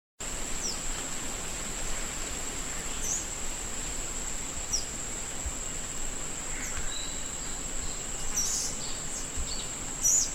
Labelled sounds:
Principe Weaver (Ploceus princeps)
- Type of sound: call
- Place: Pico Papagaio, Principe, Sao Tome
- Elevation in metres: 300
- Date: 2013-04-23 16:00
- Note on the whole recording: Group of 4 birds feeding on palm fruits about 3 meters up in secondary plantation forest